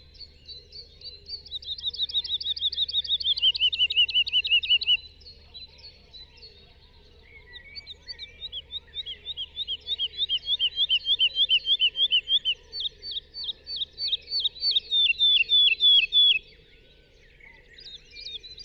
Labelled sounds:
Woodlark (Lullula arborea)
- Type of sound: song